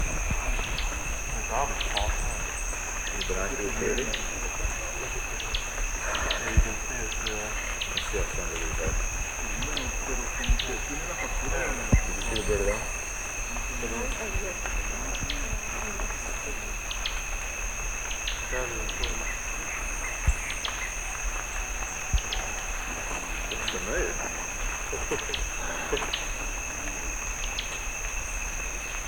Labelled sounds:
Guianan Tyrannulet (Zimmerius acer)
- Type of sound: call?
- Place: Rio Grande, Sierra de Imataca, Bolivar, Venezuela
- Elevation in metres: 320
- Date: 1994-07-16